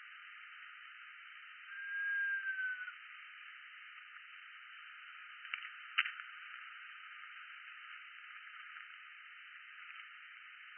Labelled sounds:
Sunbittern (Eurypyga helias)
- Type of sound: song